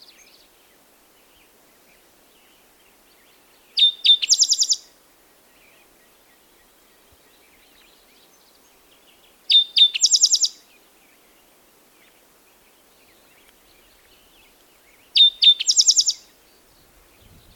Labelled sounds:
Spotted Towhee (Pipilo maculatus)
- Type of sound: song